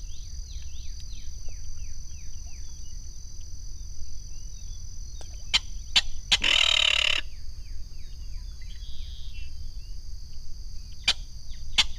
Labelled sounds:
King Rail (Rallus elegans)
- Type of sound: call